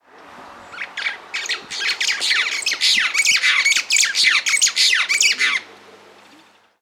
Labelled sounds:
White-browed Sparrow-Weaver (Plocepasser mahali)
- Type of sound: song
- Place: Ethiopia Rte. C80 (near Keranyu), Borena, Oromia, Ethiopia
- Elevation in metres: 1700
- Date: 2018-12-06 08:43